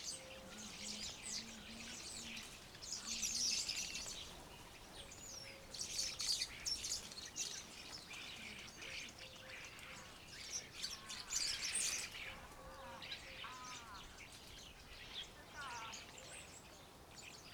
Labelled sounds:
Common Starling (Sturnus vulgaris)
- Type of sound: call